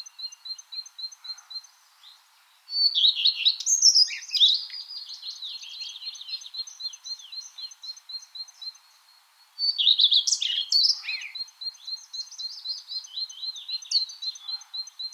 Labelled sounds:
Common Redstart (Phoenicurus phoenicurus)